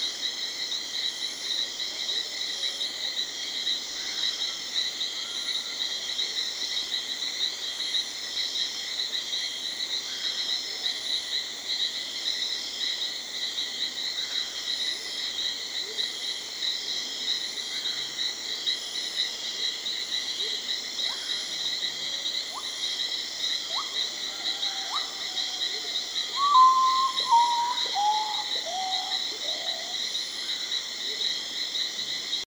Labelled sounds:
Common Potoo (Nyctibius griseus)
- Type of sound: song